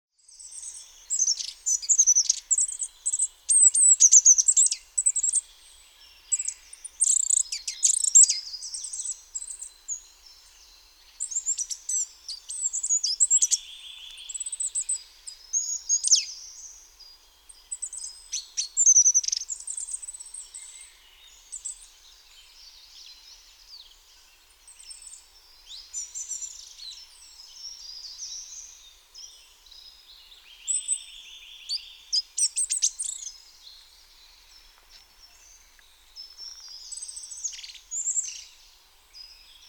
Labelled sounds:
Goldcrest (Regulus regulus)
- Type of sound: subsong
- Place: Bierbeek, Vlaams-Brabant, Vlaanderen, Belgium
- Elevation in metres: 110
- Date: 2021-02-04 10:15